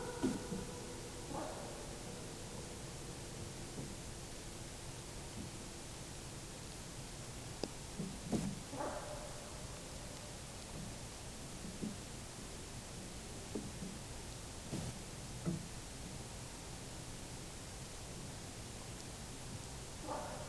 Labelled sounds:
Ural Owl (Strix uralensis)
- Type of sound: alarm call